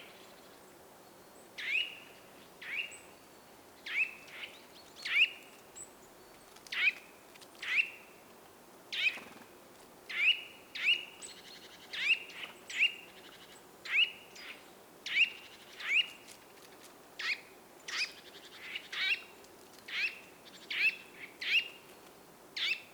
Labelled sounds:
Eurasian Nuthatch (Sitta europaea)